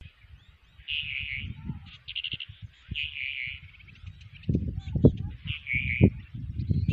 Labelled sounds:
Slate-colored Boubou (Laniarius funebris)
- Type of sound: call
- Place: Mandegee farm, oloitoktok, Kenya
- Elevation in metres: 1500
- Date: 2020-12-22 8:25